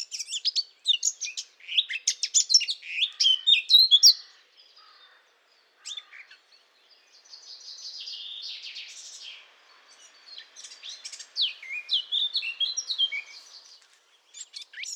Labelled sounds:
Eurasian Blackcap (Sylvia atricapilla)